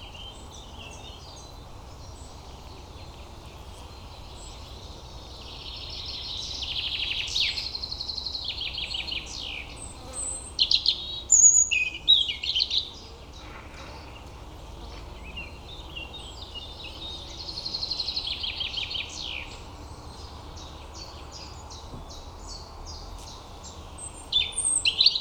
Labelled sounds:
European Robin (Erithacus rubecula)
- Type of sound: song